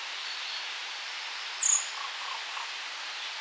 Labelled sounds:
Common Blackbird (Turdus merula)
- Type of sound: call
- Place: Gemeinde Schlins (near Schlins), Feldkirch, Vorarlberg, Austria
- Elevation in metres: 550
- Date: 2021-05-30 09:30
- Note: from unattended recording, mic under an oak tree with ivy (berries), garden at forest edge